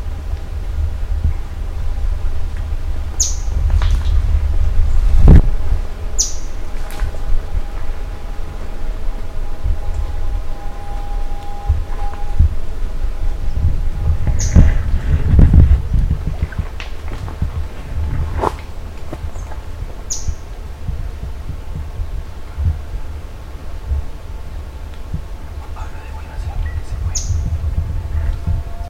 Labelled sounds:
Flavescent Flycatcher (Myiophobus flavicans)
- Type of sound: song